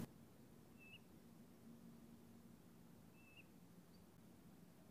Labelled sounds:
Common Ringed Plover (Charadrius hiaticula)
- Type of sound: flight call
- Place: Leersumse Veld, Netherlands
- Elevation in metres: 20
- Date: 2021-09-10 09:30